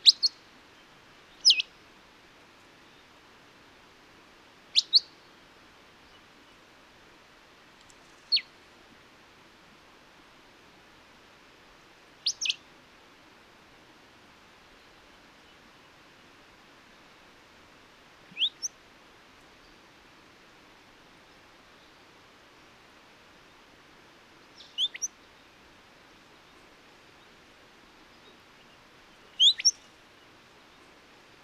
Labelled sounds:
Bristle-crowned Starling (Onychognathus salvadorii)
- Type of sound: call